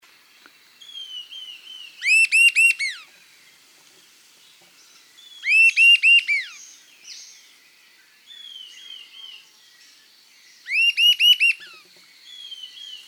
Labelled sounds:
Sibilant Sirystes (Sirystes sibilator)
- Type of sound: song
- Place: Lençois, Bahia. Road to Remanso, Brazil
- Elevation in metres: 480
- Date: 2001-11-20 05:26